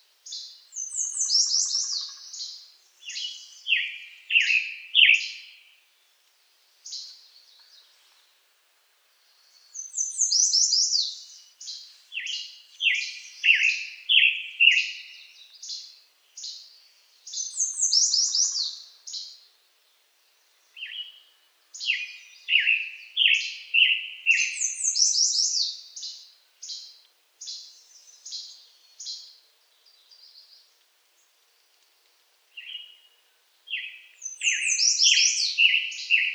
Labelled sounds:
Western Tanager (Piranga ludoviciana)
- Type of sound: song